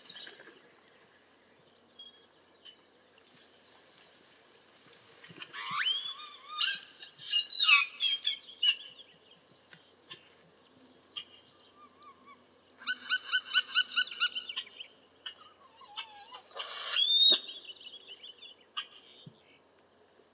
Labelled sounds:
Great-tailed Grackle (Quiscalus mexicanus)